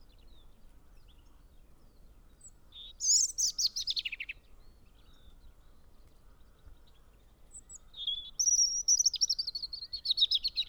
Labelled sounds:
European Robin (Erithacus rubecula)
- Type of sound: song
- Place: Ryedale District (near West Heslerton), North Yorkshire, England, United Kingdom
- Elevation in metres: 170
- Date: 2016-04-12 08:41